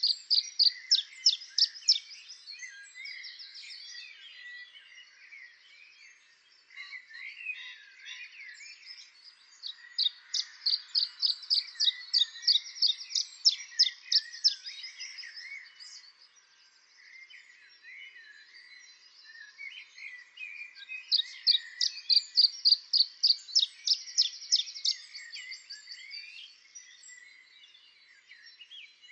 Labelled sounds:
Iberian Chiffchaff (Phylloscopus ibericus)
- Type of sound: song